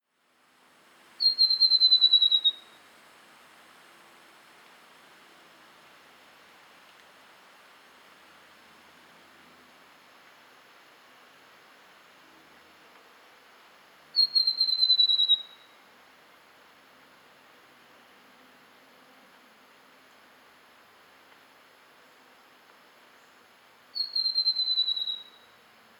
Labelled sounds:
Grey-throated Babbler (Stachyris nigriceps)
- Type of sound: song
- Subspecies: dipora
- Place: Telecom Road, Wang Mai village, Chumphon, Thailand
- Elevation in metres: 380
- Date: 2018-10-21 10:25